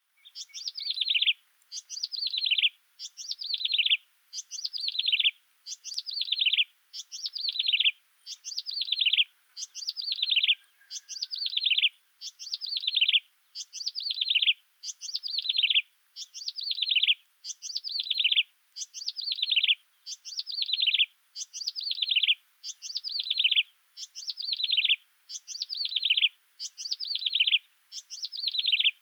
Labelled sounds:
Yellow-bellied Prinia (Prinia flaviventris)
- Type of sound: duet, song
- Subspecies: delacouri
- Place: Ban Hat Kanxa (Mekong), Vientiane Prefecture, Laos
- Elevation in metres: 160
- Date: 2021-05-20 07:50